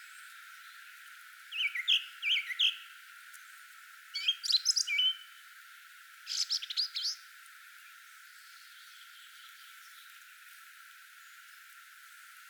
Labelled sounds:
Song Thrush (Turdus philomelos)
- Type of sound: song